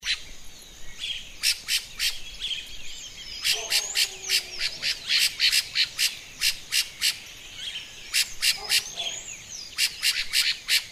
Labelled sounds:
Pale-breasted Thrush (Turdus leucomelas)
- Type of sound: song
- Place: Estancia La Sirena, Ruta 40 y 42, San Martin, Corrientes, Argentina
- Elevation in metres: 40
- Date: 2011-11-27